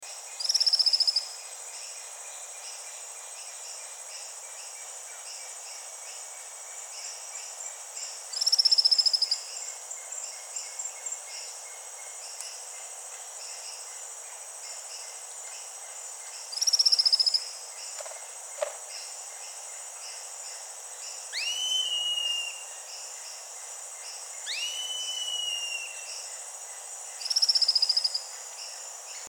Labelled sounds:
Swallow-winged Puffbird (Chelidoptera tenebrosa)
- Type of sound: song
- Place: Capuchinbird Road, Bolivar, Venezuela
- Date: 2007-01-02 16:45
- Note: This bird was sallying out from a single perch, but only gave this call for about a minute of the half-hour observation